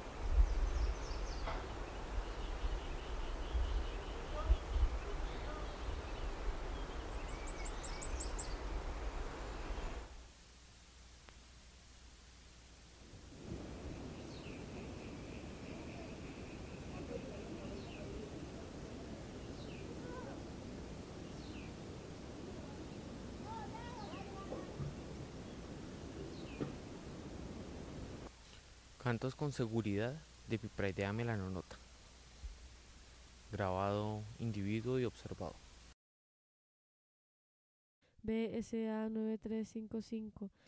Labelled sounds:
Fawn-breasted Tanager (Pipraeidea melanonota)